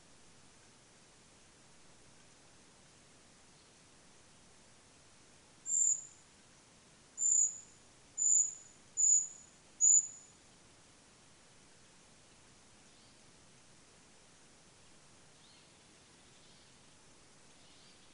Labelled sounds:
Eurasian Treecreeper (Certhia familiaris)
- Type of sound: call
- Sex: male
- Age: adult
- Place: Heidelberg, Karlsruhe, Baden-Württemberg, Germany
- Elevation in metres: 400
- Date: 2024-01-19 07:30